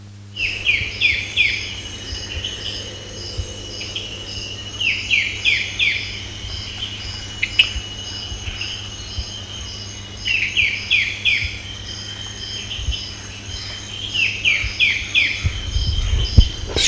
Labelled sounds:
Eastern Woodhaunter (Automolus subulatus)
- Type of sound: song
- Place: Peru Cocha Cashu Biological Station, Manu National Park, Peru
- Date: 2001-09-12